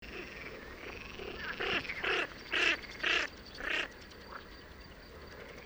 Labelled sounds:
Common Pochard (Aythya ferina)
- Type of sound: flight call
- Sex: female
- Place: Saint-Michel-en-Brenne, Indre, Centre, France
- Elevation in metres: 90
- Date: 2013-06-10 18:30